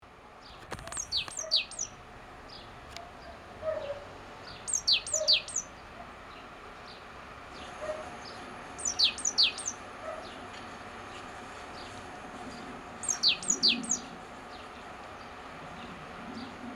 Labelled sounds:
Great Tit (Parus major)
- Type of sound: song
- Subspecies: major
- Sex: male
- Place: Toky, Pidvolochys'kyi district, Ternopil's'ka oblast, Ukraine
- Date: 2018-04-18 19:32